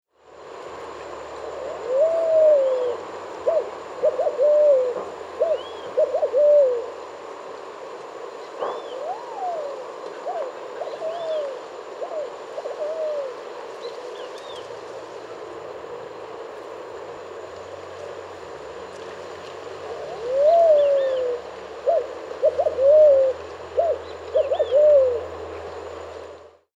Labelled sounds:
Red-billed Pigeon (Patagioenas flavirostris)
- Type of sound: song
- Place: Las Heliconias Lodge, Alajuela, Costa Rica
- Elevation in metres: 800
- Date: 2010-03-25 16:00
- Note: (Background: Great Kiskadee)